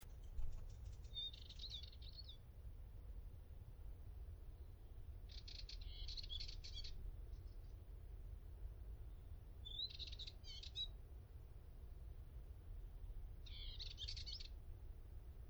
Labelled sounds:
Dartford Warbler (Curruca undata)
- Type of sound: song
- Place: Narbolia, Provincia di Oristano, Sardegna, Italy
- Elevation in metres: 10
- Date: 2016-07-04 12:30